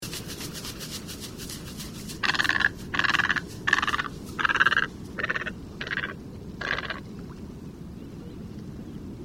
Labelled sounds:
Great Egret (Ardea alba)
- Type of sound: flight call
- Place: Delta de l'Ebre, El Montsià, Catalunya, Spain
- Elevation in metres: 0
- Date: 2021-08-16 16:00